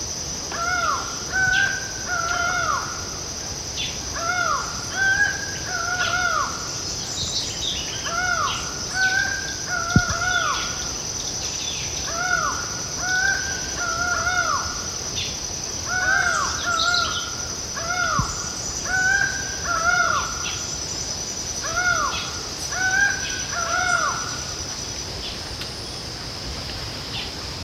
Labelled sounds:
Laughing Falcon (Herpetotheres cachinnans)
- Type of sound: duet